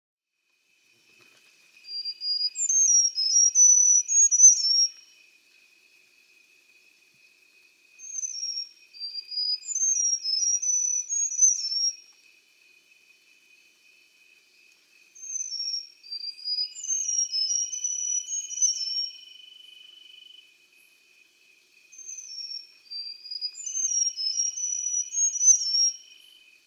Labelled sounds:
Rufous-browed Flycatcher (Anthipes solitaris)
- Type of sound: song
- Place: Telecom loop. Fraser's Hill (Bukit Fraser), Pahang, Malaysia
- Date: 2014-05-25 06:15